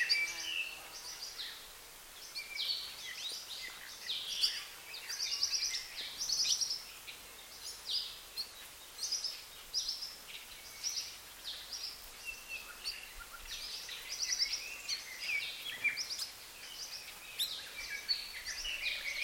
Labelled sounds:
Hawaii Creeper (Loxops mana)